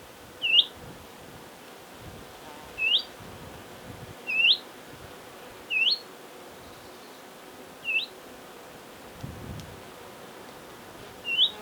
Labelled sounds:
Willow Warbler (Phylloscopus trochilus)
- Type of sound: call